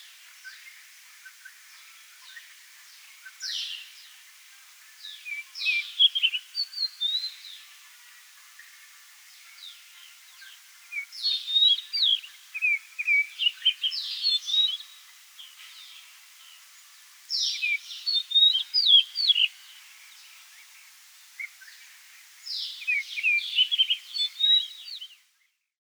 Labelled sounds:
Black-breasted Thrush (Turdus dissimilis)